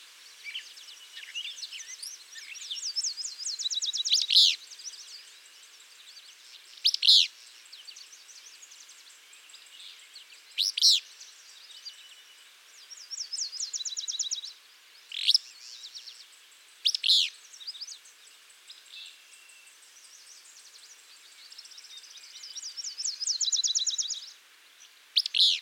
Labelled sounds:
Willow Flycatcher (Empidonax traillii)
- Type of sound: song